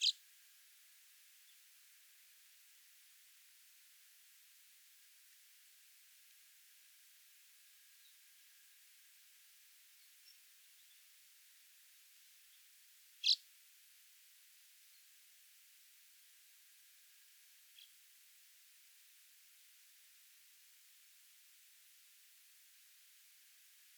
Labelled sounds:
Mangrove Swallow (Tachycineta albilinea)
- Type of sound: call